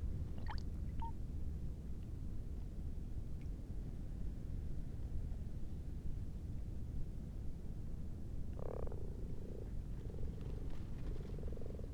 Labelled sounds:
Common Frog (Rana temporaria)
- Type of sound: advertisement call